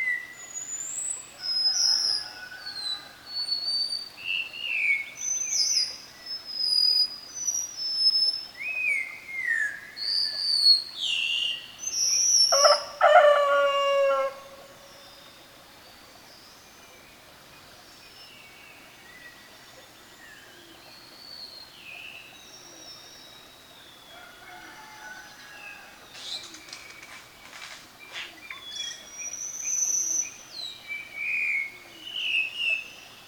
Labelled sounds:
Taiwan Whistling Thrush (Myophonus insularis)
- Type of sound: song